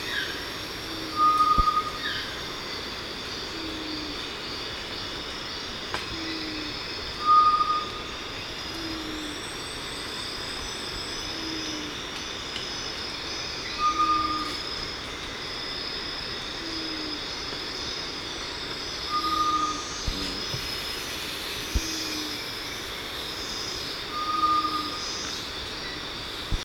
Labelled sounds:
Grey Tinamou (Tinamus tao)
- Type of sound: song
- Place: Cubará, Boyacá, Colombia
- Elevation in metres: 380
- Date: 2018-05-05 06:00